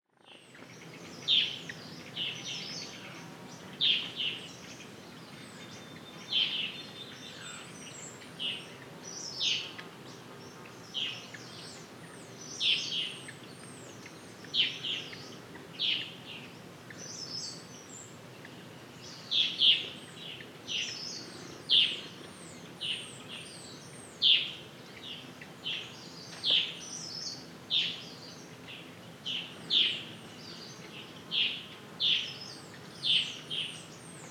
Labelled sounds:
Whiskered Yuhina (Yuhina flavicollis)
- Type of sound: call
- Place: Shivapuri National Park, Kathmandu, Bagmati Province, Nepal
- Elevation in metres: 2400
- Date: 2023-03-14 09:30